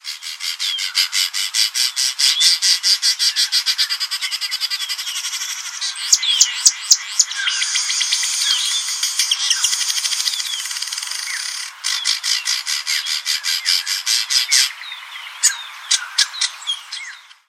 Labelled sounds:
Cape Weaver (Ploceus capensis)
- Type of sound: song
- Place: Port Alfred, Eastern Cape, South Africa
- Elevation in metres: 0
- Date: 2017-08-12 08:00
- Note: Calling near nest in a small colony